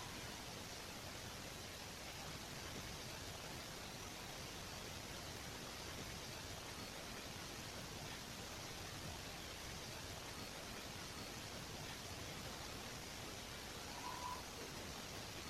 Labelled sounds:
Tawny Owl (Strix aluco)
- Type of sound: call